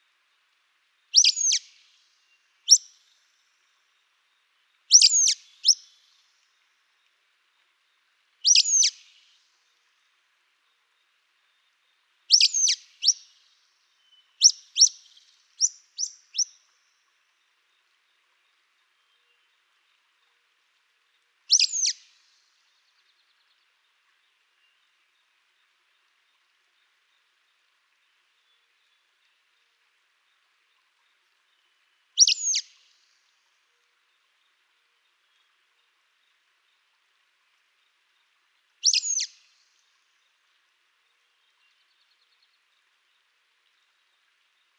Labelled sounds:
Sulphur-bellied Flycatcher (Myiodynastes luteiventris)